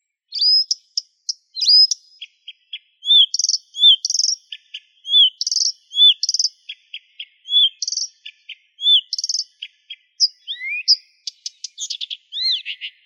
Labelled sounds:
Blyth's Reed Warbler (Acrocephalus dumetorum)
- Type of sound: song